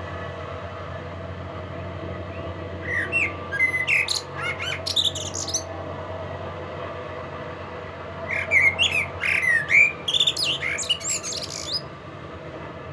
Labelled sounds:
Common Blackbird (Turdus merula)
- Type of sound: song